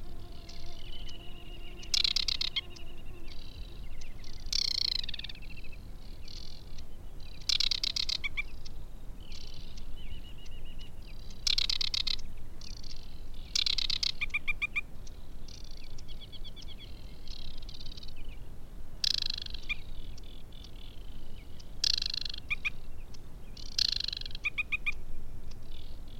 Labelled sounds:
Aquatic Warbler (Acrocephalus paludicola)
- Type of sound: song